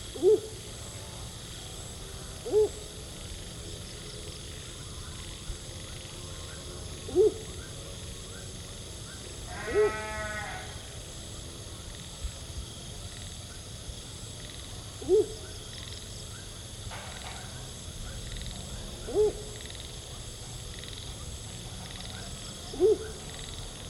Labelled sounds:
Spotted Wood Owl (Strix seloputo)
- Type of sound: call
- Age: adult
- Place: Kg Lukut, Malaysia
- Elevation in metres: 10
- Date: 2022-08-21 19:12
- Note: 2 birds seen